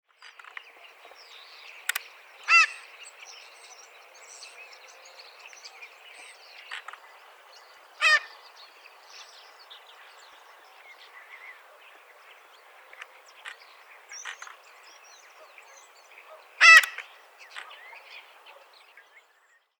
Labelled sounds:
Lord Derby's Parakeet (Psittacula derbiana)
- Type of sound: call
- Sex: male
- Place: Poland-, Poland
- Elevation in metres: 140
- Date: 2014-09-11 06:30
- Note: This recording is currently restricted. Explain this. Escaped bird. Adult male. Habitat: farmland. At dawn - a bird sitting on a power line, near to the 12 individuals Red-footed Falcon (Falco vespertinus). Same bird XC335904